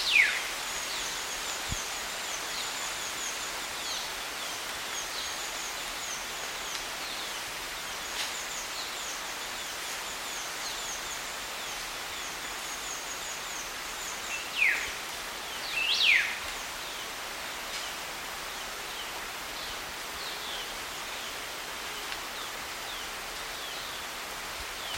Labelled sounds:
Island Monarch (Monarcha cinerascens)
- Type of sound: song
- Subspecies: cinerascens
- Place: Northeast Kisar Island, Terselatan, Maluku Barat Daya, Maluku, Indonesia
- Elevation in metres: 30
- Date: 2010-10-12 08:00